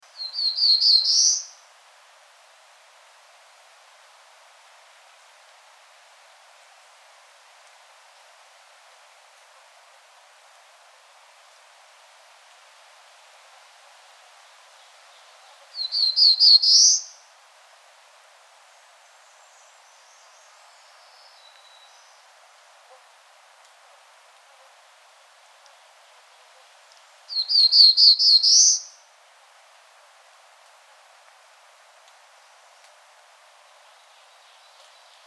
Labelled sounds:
Black-throated Blue Warbler (Setophaga caerulescens)
- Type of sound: song
- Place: Tettagouche SP, Lake Co., Minnesota, United States
- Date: 2007-06-11 17:10